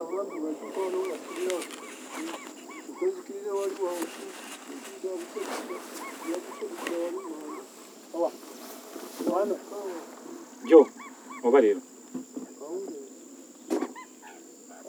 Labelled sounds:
African Jacana (Actophilornis africanus)
- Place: Busiro (near Memere), Wilaya ya Wakiso, Mkoa wa Kati, Uganda
- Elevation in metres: 1100
- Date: 2023-05-01 10:00